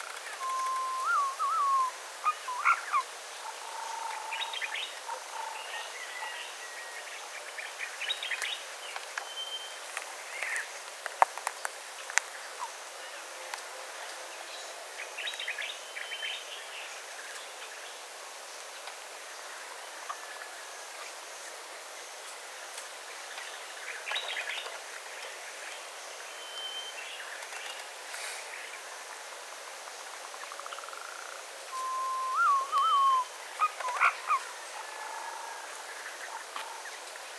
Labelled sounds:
African Green Pigeon (Treron calvus)
- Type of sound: song
- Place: Coagri, Quinhámel, Biombo, Guinea-Bissau
- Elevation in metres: 10
- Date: 2019-03-14 07:00